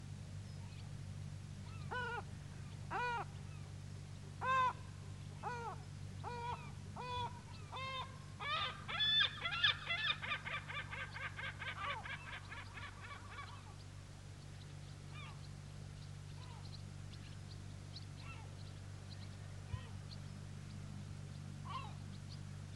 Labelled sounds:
Lesser Black-backed Gull (Larus fuscus)
- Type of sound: flight call
- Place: Barleycove, County Cork, Ireland
- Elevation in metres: 0
- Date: 2022-06-06 07:00